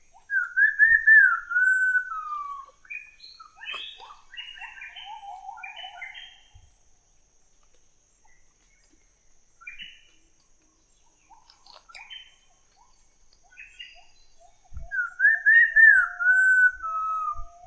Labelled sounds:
Black-throated Wren-Babbler (Turdinus atrigularis)
- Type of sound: call
- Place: Danum Valley Field Centre, Danum Valley, Sabah, Borneo, Malaysia
- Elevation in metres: 160
- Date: 2019-07-27 06:00